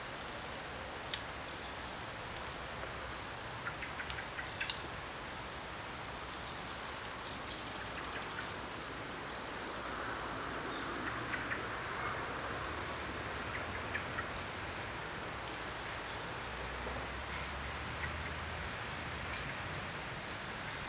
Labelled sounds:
Eurasian Wren (Troglodytes troglodytes)
- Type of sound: alarm call
- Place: Santiago (near Tavira), Tavira, Faro, Portugal
- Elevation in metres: 10
- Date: 2019-10-02 09:31